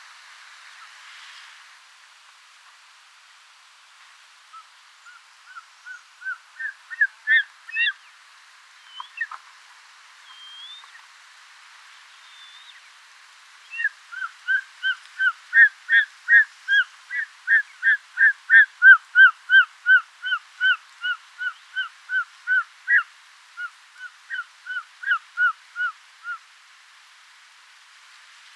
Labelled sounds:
Short-toed Snake Eagle (Circaetus gallicus)
- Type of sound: flight call